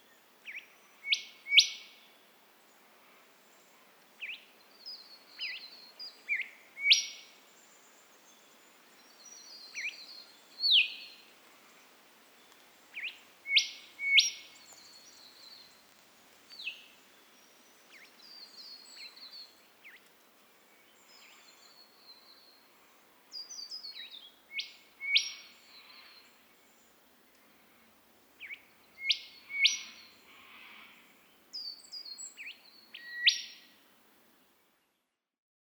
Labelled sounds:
Rufous Whistler (Pachycephala rufiventris)
- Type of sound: song